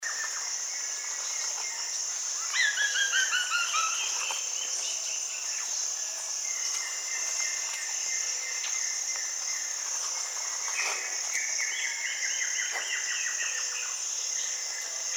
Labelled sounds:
Rufous Twistwing (Cnipodectes superrufus)
- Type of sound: song
- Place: Oceania, Madre de Dios, Peru
- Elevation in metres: 300
- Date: 2011-11-21 05:45
- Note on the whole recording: Response to playback from male (same as in XC91687). When seen, perched about 2m up in collapsed Guadua thicket nearly ready to bloom; open canopy. Bird was collected three hours later (CORBIDI)